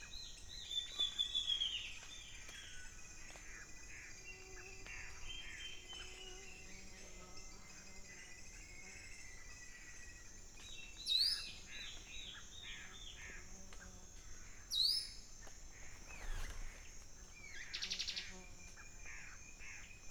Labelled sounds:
Pink-throated Becard (Pachyramphus minor)
- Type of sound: song